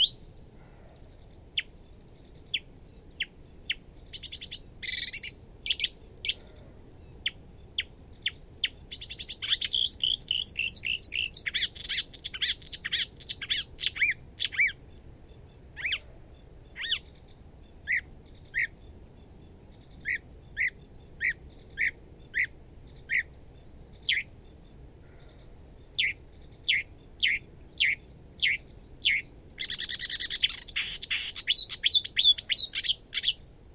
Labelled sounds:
Marsh Warbler (Acrocephalus palustris)
- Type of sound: song